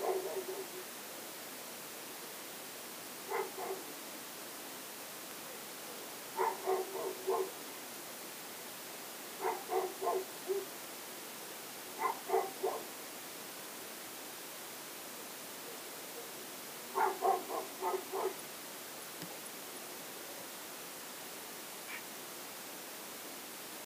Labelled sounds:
Purple Heron (Ardea purpurea)
- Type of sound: nocturnal flight call